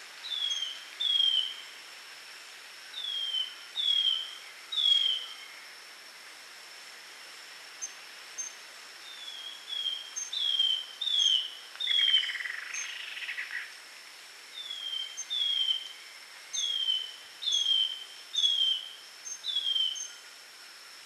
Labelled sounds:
Alagoas Antwren (Myrmotherula snowi)